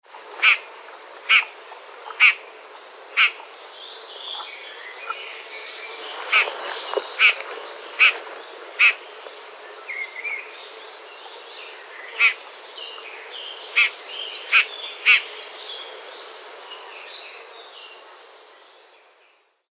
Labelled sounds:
Red-backed Shrike (Lanius collurio)
- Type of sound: alarm call
- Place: Naturpark Stromberg-Heuchelberg, Baden-Württemberg, Germany
- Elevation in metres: 380
- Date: 2014-05-10
- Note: Late morning. Perched on top of a tree. Probably alarm call because of my presence. Later - not in this recording - I heard this call right before he started singing